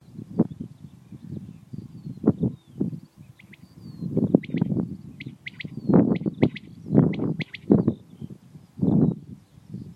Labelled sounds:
Common Quail (Coturnix coturnix)
- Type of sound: song
- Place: Bayreuth (near Bindlach), Oberfranken, Bayern, Germany
- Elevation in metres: 400
- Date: 2018-05-21 14:50